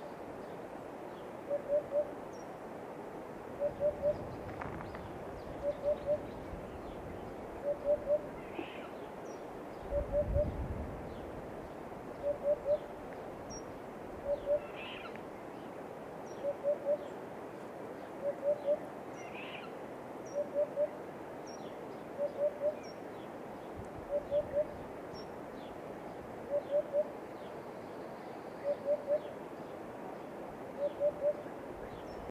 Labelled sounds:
Eurasian Hoopoe (Upupa epops)
- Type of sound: song